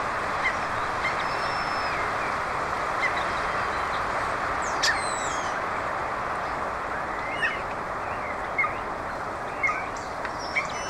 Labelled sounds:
Common Starling (Sturnus vulgaris)
- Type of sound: song